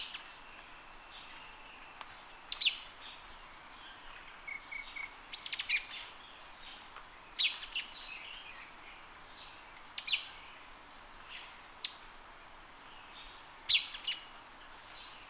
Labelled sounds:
Lemon-rumped Tanager (Ramphocelus icteronotus)
- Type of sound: song